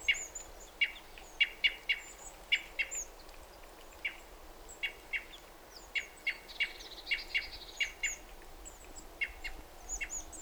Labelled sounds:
Red Crossbill (Loxia curvirostra)